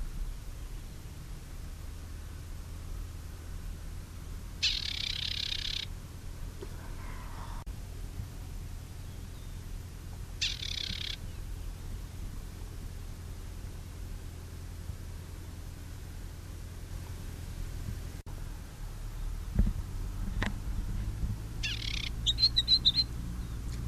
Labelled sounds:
Asian Desert Warbler (Curruca nana)